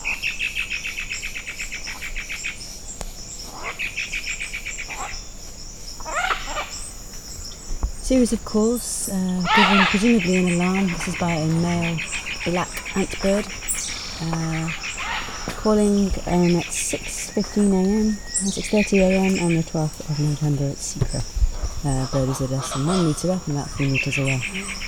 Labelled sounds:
Black Antbird (Cercomacroides serva)
- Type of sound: song